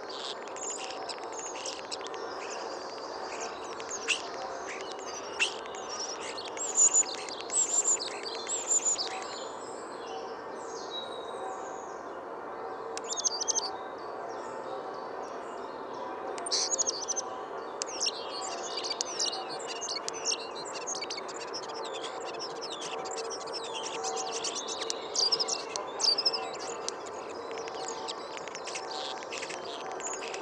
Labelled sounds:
Common Starling (Sturnus vulgaris)
- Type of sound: song